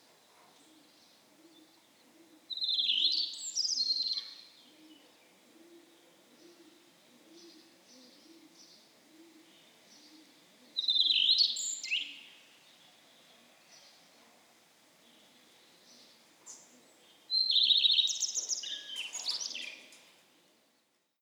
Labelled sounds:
Common Redstart (Phoenicurus phoenicurus)